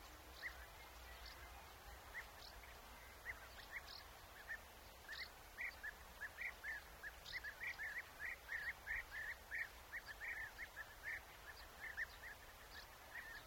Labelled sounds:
European Bee-eater (Merops apiaster)